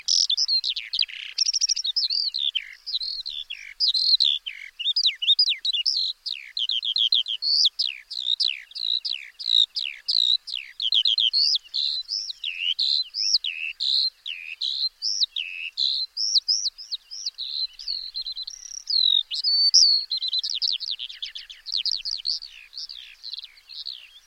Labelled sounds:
Eurasian Skylark (Alauda arvensis)
- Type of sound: song
- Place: Trévillach, Pyrénées-Orientales, Occitanie, France
- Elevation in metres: 600
- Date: 2017-05-27 09:30